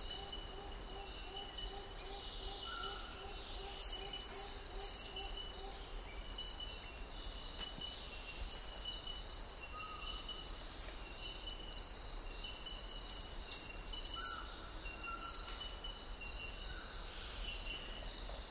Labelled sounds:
Sao Tome Shorttail (Motacilla bocagii)
- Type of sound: song